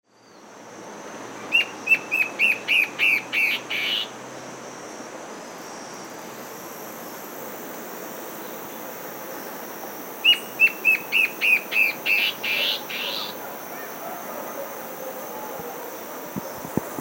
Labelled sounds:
Peruvian Warbling Antbird (Hypocnemis peruviana)
- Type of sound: song
- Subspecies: saturata
- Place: ACM Riberas del Zamora, Limón Indanza, Morona Santiago, Ecuador
- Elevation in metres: 1100
- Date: 2014-03-27 17:30